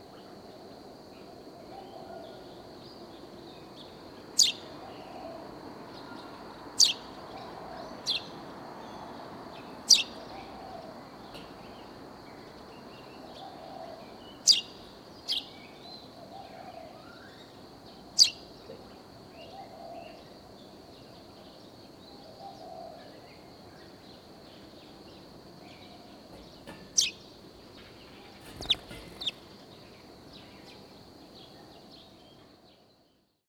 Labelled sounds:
Eurasian Tree Sparrow (Passer montanus)